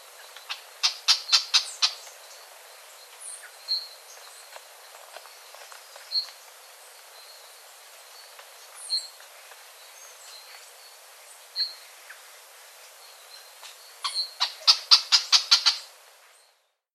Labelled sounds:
Rufous-necked Foliage-gleaner (Syndactyla ruficollis)
- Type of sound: call
- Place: Reserva Bosque Hanne, Utuana, Loja, Ecuador
- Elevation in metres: 1400
- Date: 2015-01-14 14:30